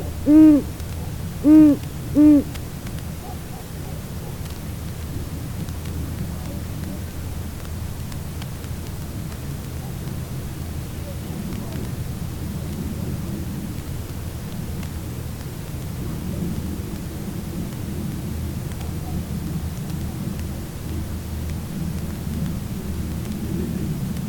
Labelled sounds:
Great Horned Owl (Bubo virginianus)
- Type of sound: call